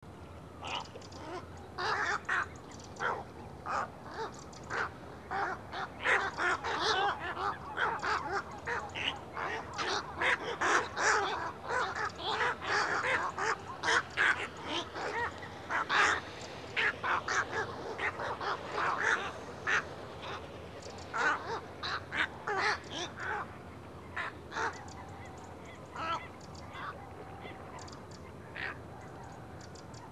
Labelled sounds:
Little Egret (Egretta garzetta)
- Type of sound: call
- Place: Saintes-Maries-de-la-Mer, Bouches-du-Rhone, Provence-Alpes-Côte d'Azur, France
- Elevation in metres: 0
- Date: 1993-12-13 19:00